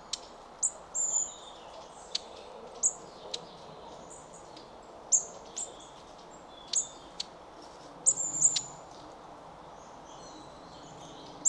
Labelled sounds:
Long-tailed Tit (Aegithalos caudatus)
- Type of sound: call